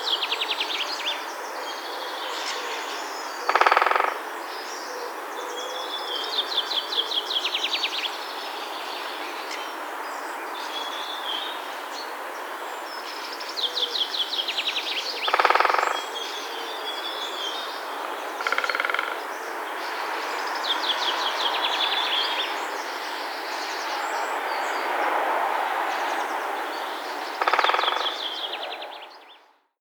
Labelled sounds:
Great Spotted Woodpecker (Dendrocopos major)
- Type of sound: drumming